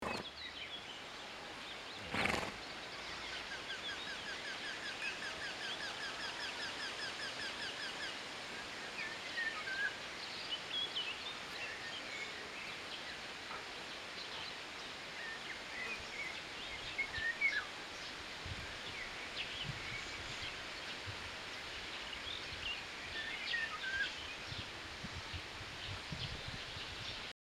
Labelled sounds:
Eurasian Wryneck (Jynx torquilla)
- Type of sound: song
- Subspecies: torquilla
- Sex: male
- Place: Toky, Pidvolochys'kyi district, Ternopil's'ka oblast, Ukraine
- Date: 2016-05-21 11:50